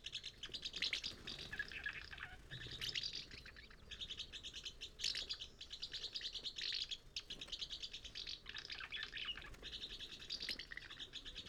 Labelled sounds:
Common House Martin (Delichon urbicum)